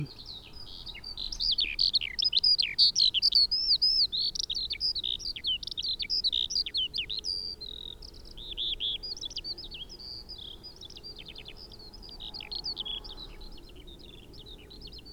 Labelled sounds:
Eurasian Skylark (Alauda arvensis)
- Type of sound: song
- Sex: male
- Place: Ryedale District (near West Lutton), North Yorkshire, England, United Kingdom
- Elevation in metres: 120
- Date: 2014-07-07 06:11